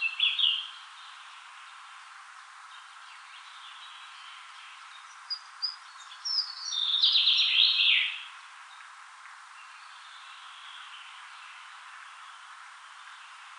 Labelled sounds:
Common Chaffinch (Fringilla coelebs)
- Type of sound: song